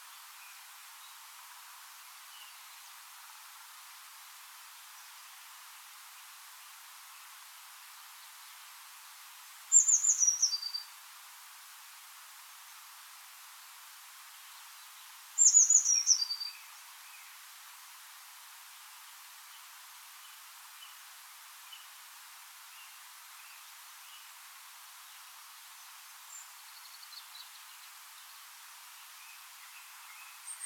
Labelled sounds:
Eurasian Blue Tit (Cyanistes caeruleus)